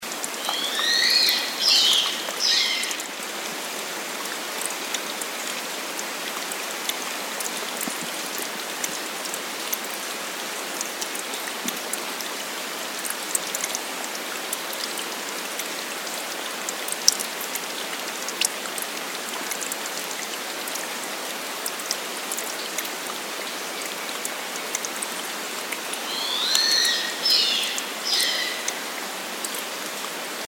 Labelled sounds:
Blood Pheasant (Ithaginis cruentus)
- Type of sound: call
- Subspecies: geoffroyi
- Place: Wu Yi-Peng, Sichuan, China
- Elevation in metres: 2550
- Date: 2006-04-24 17:00